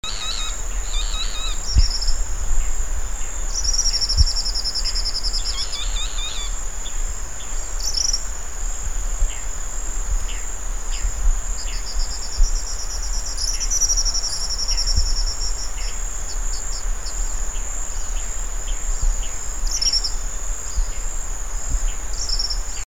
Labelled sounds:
Tropical Kingbird (Tyrannus melancholicus)
- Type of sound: call
- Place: PROCOSARA, PN San Rafael, Paraguay
- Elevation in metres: 300
- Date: 2007-03-23